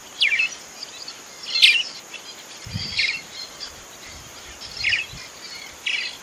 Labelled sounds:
Grey-breasted Martin (Progne chalybea)
- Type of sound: song
- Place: Santa Rita do Novo Destino, Goiás, Chácara Jayrson, Brazil
- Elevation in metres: 500
- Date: 2018-12-28 17:07